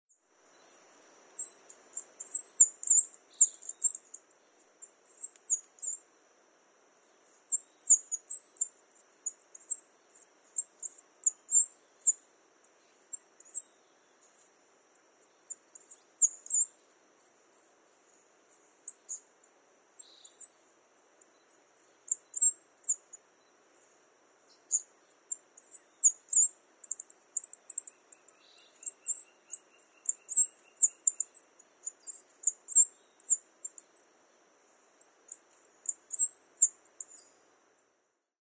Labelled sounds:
Golden-winged Sparrow (Arremon schlegeli)
- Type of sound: song
- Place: Manaure, Cesar, Colombia
- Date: 2021-11-12 16:30